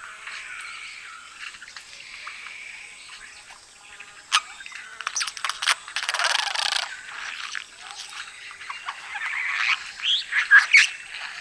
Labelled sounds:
Regent Bowerbird (Sericulus chrysocephalus)
- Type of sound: song